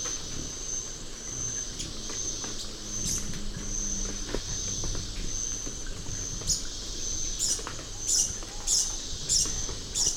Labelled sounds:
Long-billed Hermit (Phaethornis longirostris)
- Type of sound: song